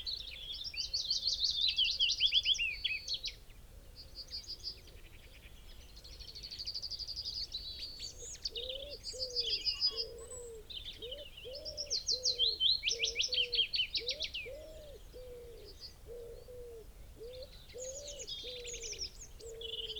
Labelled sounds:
Willow Warbler (Phylloscopus trochilus)
- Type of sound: song